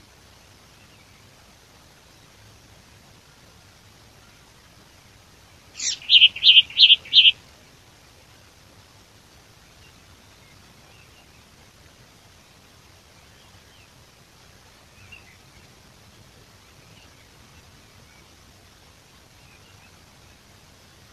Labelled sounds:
Sombre Tit (Poecile lugubris)
- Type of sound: song